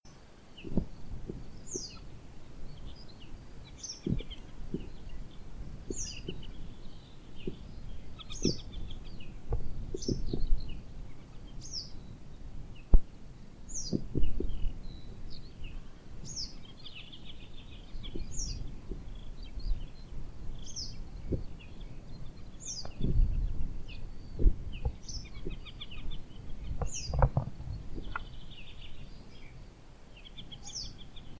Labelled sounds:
Montagu's Harrier (Circus pygargus)
- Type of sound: flight call
- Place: Gmina Żytno (near Polichno), Powiat radomszczański, Łódzkie, Poland
- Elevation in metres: 220
- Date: 2020-06-08 19:00